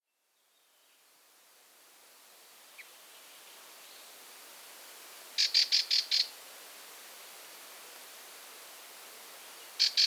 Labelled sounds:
Sardinian Warbler (Curruca melanocephala)
- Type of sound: call
- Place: Monte Solane, Valpolicella, Verona, Veneto, Italy
- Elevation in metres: 550
- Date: 2017-04-22 12:00